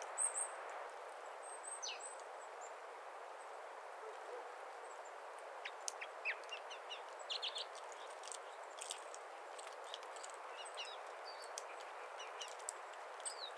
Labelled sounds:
Two-barred Crossbill (Loxia leucoptera)
- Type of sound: song